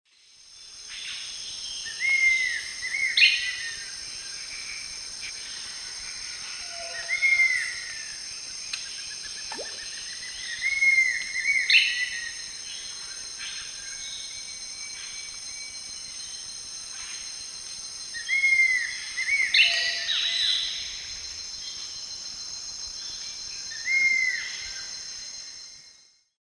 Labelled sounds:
Cinnamon Attila (Attila cinnamomeus)
- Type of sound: call
- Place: Sucumbíos: Cuyabeno Faunistic Reserve, Ecuador
- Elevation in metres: 210